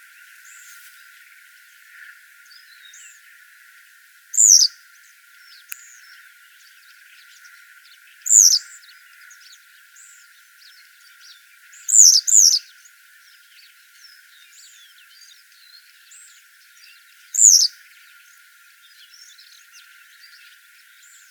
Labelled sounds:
Western Yellow Wagtail (Motacilla flava)
- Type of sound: song